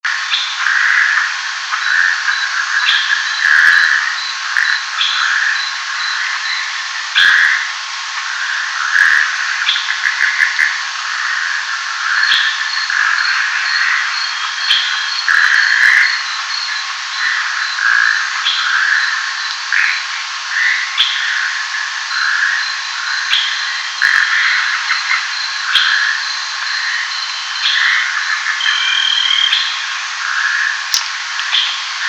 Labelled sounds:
African Goshawk (Accipiter tachiro)
- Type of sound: call
- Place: Nyumbanitu, Udzungwa Mts, Iringa Region, Tanzania
- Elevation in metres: 1720
- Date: 1992-03-22 06:12
- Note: Dispay call - typically first sitting in a tree then soaring above the forest